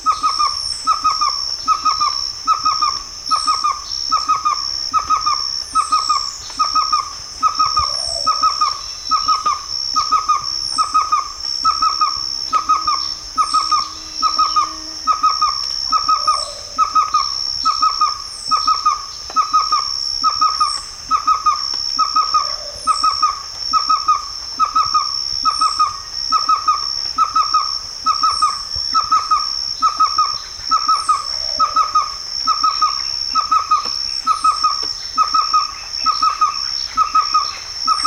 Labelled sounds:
Chestnut-headed Crake (Rufirallus castaneiceps)
- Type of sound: contact calls?